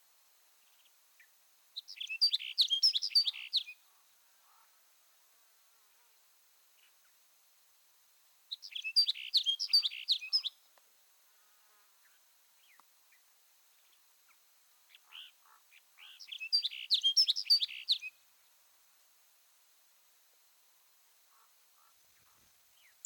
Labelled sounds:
Bell's Sparrow (Artemisiospiza belli)
- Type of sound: song